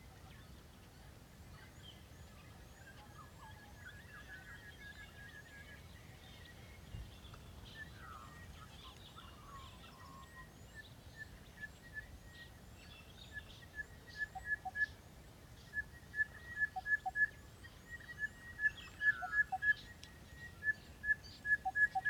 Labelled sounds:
Crested Bellbird (Oreoica gutturalis)
- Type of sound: song